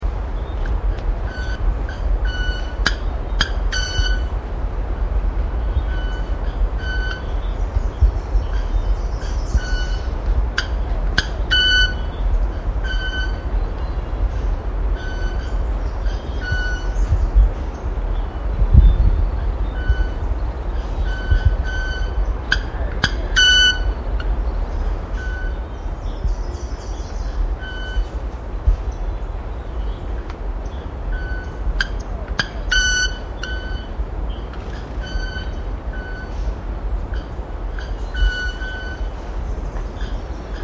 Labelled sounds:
Club-winged Manakin (Machaeropterus deliciosus)
- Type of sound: song
- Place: Mindo area, Ecuador
- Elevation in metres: 1800
- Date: 1999-10-05 10:00